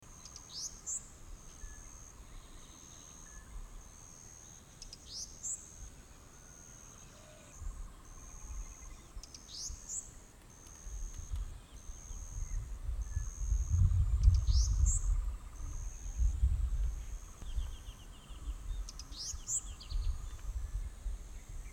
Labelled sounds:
Blood-breasted Flowerpecker (Dicaeum sanguinolentum)
- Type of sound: call
- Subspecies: sanguinolentum
- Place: Bedugul, Tabanan, Bali, Indonesia
- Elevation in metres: 1400
- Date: 2015-09-27 07:30